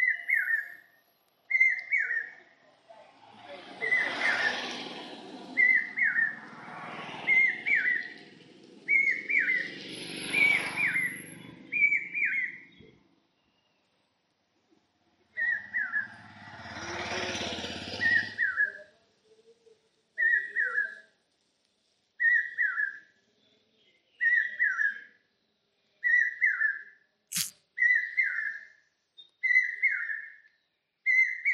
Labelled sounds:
Common Hawk-Cuckoo (Hierococcyx varius)